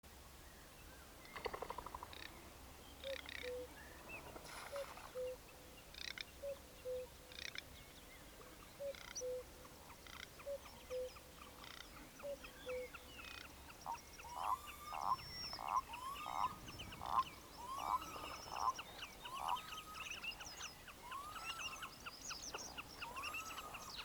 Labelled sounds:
Garganey (Spatula querquedula)
- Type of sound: call
- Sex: male
- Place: Petropavlovo, Kilemarskiy Rayon, Respublika Mariy El, Russian Federation
- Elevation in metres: 80
- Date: 2019-05-04 04:30